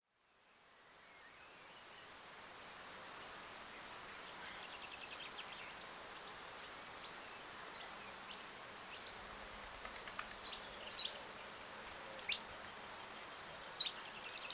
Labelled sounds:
European Goldfinch (Carduelis carduelis)
- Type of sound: call, flight call, song
- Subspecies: parva
- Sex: male
- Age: adult
- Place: Valle del Guadiato (near Villaviciosa de Córdoba), Córdoba, Andalucía, Spain
- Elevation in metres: 320
- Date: 2022-05-26
- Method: in the hand